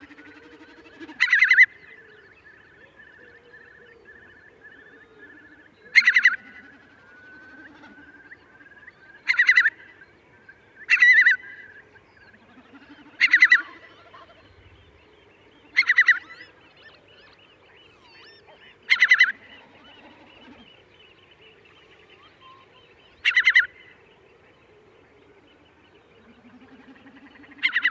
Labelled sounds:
Eurasian Curlew (Numenius arquata)
- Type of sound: call, song
- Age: adult
- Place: Northumberland, England, United Kingdom
- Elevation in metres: 280
- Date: 2019-03-31 05:00
- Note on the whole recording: territorial & display calls from several pairs